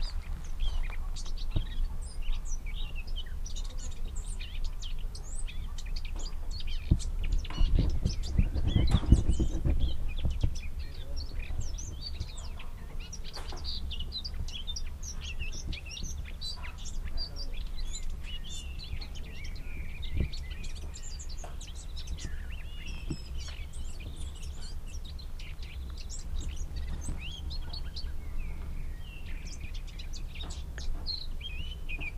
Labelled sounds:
Eurasian Blackcap (Sylvia atricapilla)